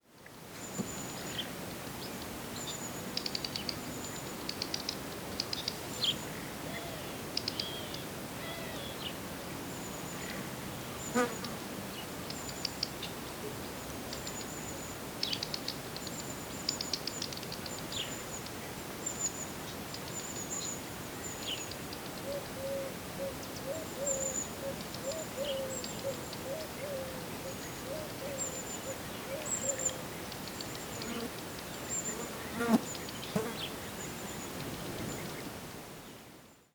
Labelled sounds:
Common Redstart (Phoenicurus phoenicurus)
- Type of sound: call
- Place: Junqueira--Sapal da Moita, Castro Marim, Faro, Portugal
- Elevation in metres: 0
- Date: 2022-09-04 08:30